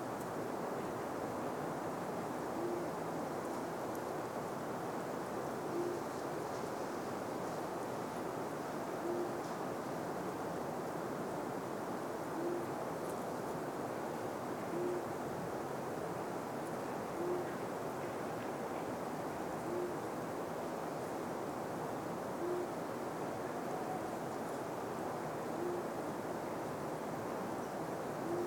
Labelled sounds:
Long-eared Owl (Asio otus)
- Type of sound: song